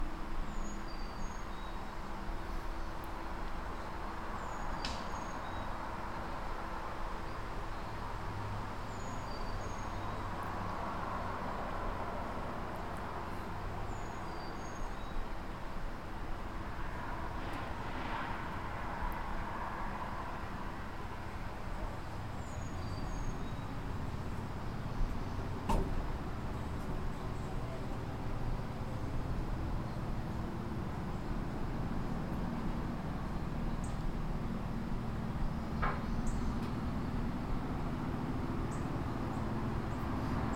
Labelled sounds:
Carolina Chickadee (Poecile carolinensis)
- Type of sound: song
- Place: Townsend, Tennessee, United States
- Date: 2019-06-14 10:30
- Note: Distant